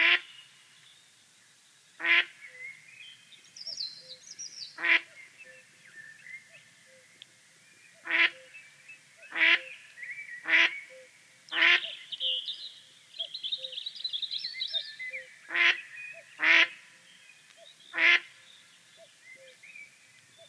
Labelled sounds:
Mallard (Anas platyrhynchos)
- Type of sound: call